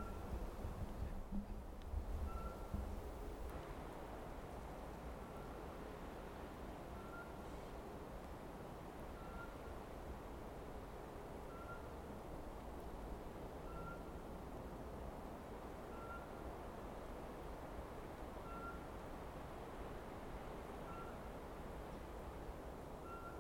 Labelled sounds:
Eurasian Pygmy Owl (Glaucidium passerinum)
- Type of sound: call